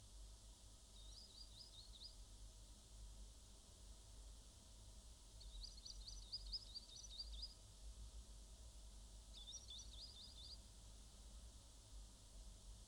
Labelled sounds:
Green Sandpiper (Tringa ochropus)
- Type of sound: nocturnal flight call
- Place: Oviedo, Asturias, Principado de Asturias, Spain
- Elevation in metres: 400
- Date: 2020-04-23 04:30